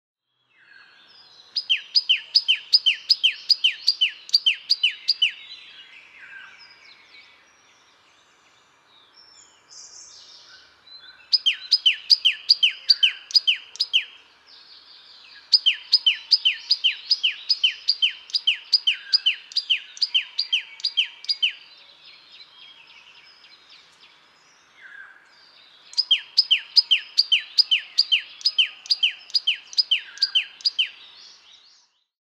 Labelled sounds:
Common Tailorbird (Orthotomus sutorius)
- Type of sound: song
- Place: Pattipola area, Sri Lanka
- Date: 2016-03-24 11:30